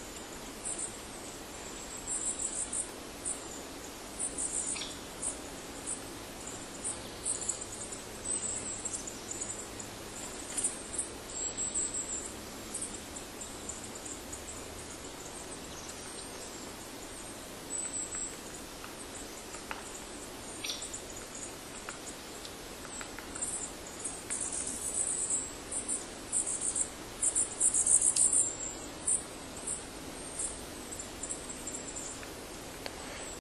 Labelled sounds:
Dark-eyed Junco (Junco hyemalis)